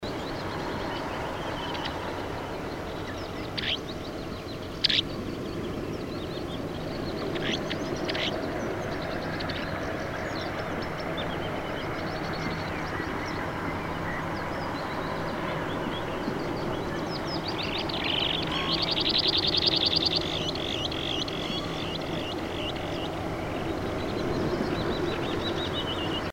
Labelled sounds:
Broad-billed Sandpiper (Calidris falcinellus)
- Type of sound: flight call, song
- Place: Lappeenranta, Lappeenranta, South Karelia, Finland
- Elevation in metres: 50
- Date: 2016-05-28 18:00
- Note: Two birds flying around trying to landing